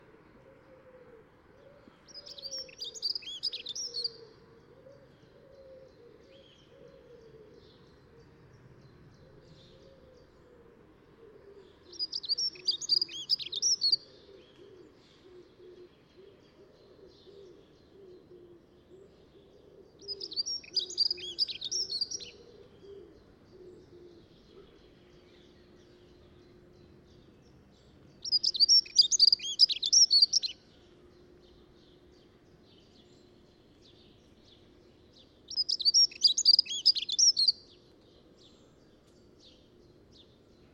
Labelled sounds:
Dunnock (Prunella modularis)
- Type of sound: song
- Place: Wageningen, Wageningen, Gelderland, Netherlands
- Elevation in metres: 10
- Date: 2016-07-09 07:00
- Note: Recording unfiltered